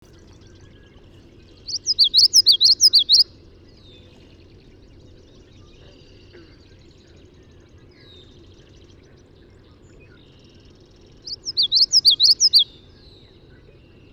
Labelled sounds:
Common Yellowthroat (Geothlypis trichas)
- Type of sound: song
- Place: Vernon Marsh, Waukesha County, Wisconsin, United States
- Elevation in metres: 237
- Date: 2009-06-14 06:30